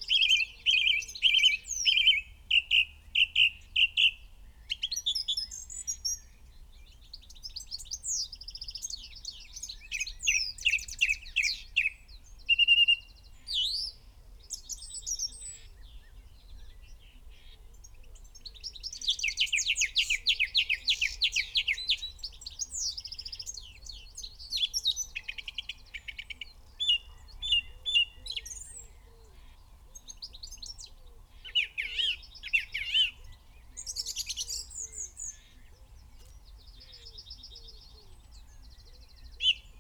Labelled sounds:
Song Thrush (Turdus philomelos)
- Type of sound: song